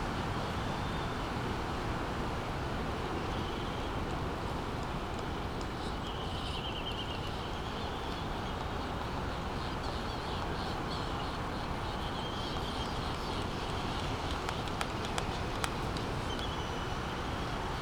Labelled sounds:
Laysan Albatross (Phoebastria immutabilis)
- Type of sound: display